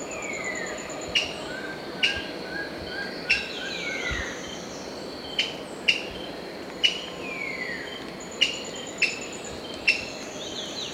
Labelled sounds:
Snethlage's Tody-Tyrant (Hemitriccus minor)
- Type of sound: call